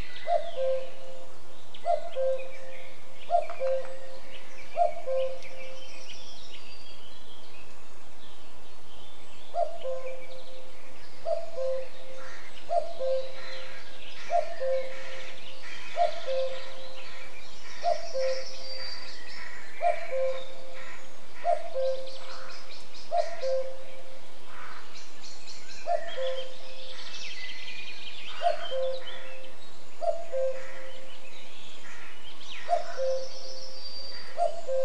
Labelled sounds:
Common Cuckoo (Cuculus canorus)
- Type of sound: call